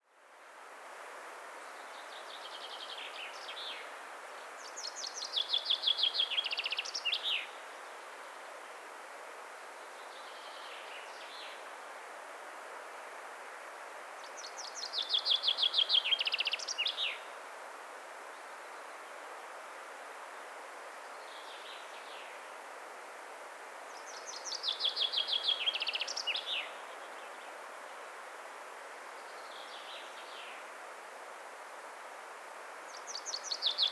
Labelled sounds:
Common Chaffinch (Fringilla coelebs)
- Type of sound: song
- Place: Laterns (near Sankt Gerold), Bludenz District, Vorarlberg, Austria
- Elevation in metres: 1600
- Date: 2022-05-27 11:15
- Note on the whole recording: timber line (spruce), song of a male with two variations